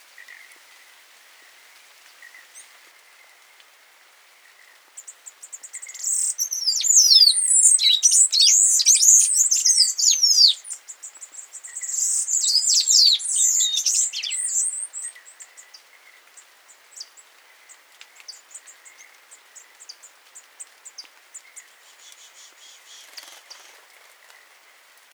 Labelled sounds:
Pale-naped Brushfinch (Atlapetes pallidinucha)
- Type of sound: call